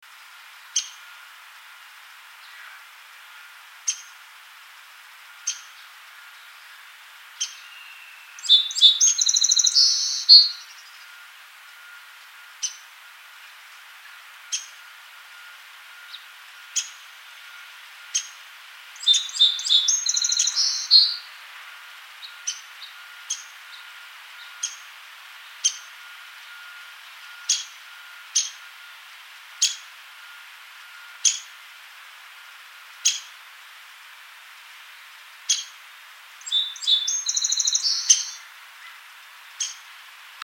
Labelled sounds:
Downy Woodpecker (Dryobates pubescens)
- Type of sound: call
- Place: 2310 North Wygant Street, North Portland, Multnomah County, Oregon, United States
- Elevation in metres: 60
- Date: 2019-04-06 10:09